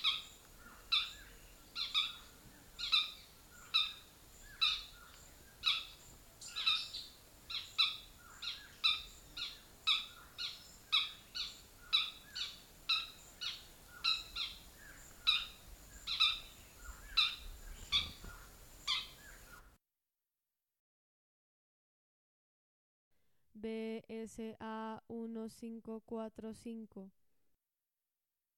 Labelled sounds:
Saffron-crested Tyrant-Manakin (Neopelma chrysocephalum)